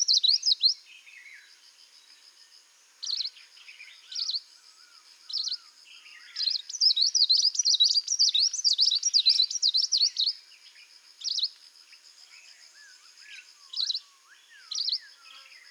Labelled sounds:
Two-barred Warbler (Phylloscopus plumbeitarsus)